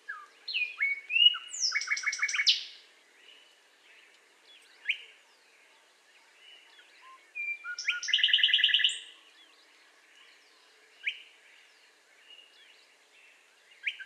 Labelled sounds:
Sinaloa Wren (Thryophilus sinaloa)
- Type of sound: song